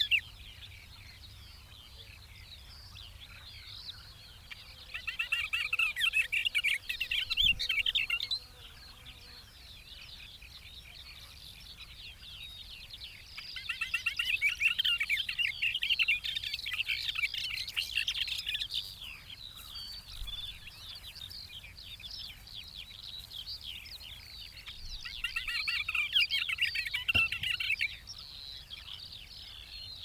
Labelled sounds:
Booted Warbler (Iduna caligata)
- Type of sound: song